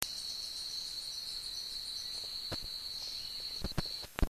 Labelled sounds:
Rufous-breasted Antthrush (Formicarius rufipectus)
- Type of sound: song
- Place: Honduras Alto, El Carmen, Serrania de los Yariguies, Colombia
- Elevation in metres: 1600